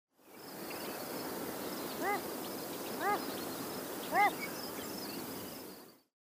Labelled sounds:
Wilson's Phalarope (Phalaropus tricolor)
- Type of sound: flight call
- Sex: female
- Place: Bowdoin National Wildlife Refuge, Phillips Co., Montana, United States
- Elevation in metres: 700
- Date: 2015-06-03 08:52
- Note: it was about to land in small pond, but didn't, perhaps disturbed by my presence